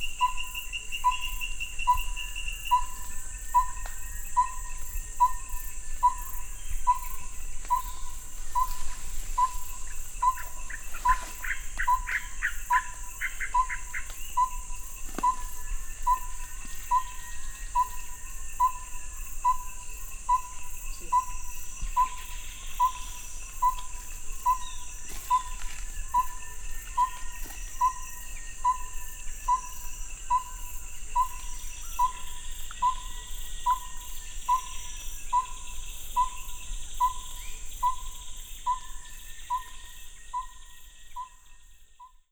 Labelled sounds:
Red-rumped Tinkerbird (Pogoniulus atroflavus)
- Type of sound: song